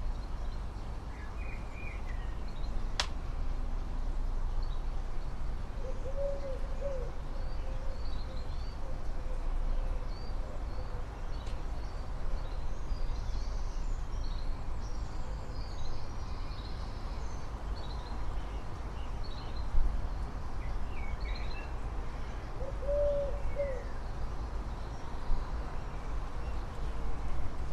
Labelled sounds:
Eurasian Collared Dove (Streptopelia decaocto)
- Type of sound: song